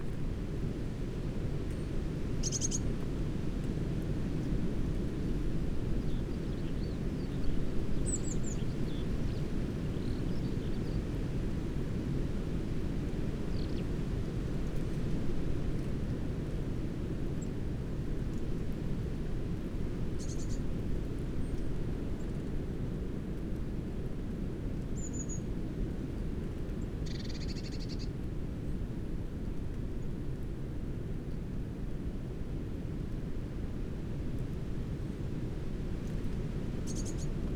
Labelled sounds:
Eurasian Blue Tit (Cyanistes caeruleus)
- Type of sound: call
- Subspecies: obscurus
- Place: Ryedale District (near West Heslerton), North Yorkshire, England, United Kingdom
- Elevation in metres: 150
- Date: 2023-01-30 07:24